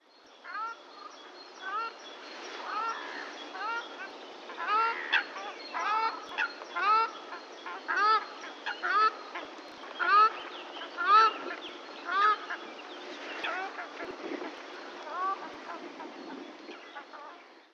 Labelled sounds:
Ruddy Shelduck (Tadorna ferruginea)
- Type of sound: flight call
- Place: Eriskircher Ried Friedrichshafen, Germany
- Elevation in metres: 400
- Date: 2015-04-19 10:00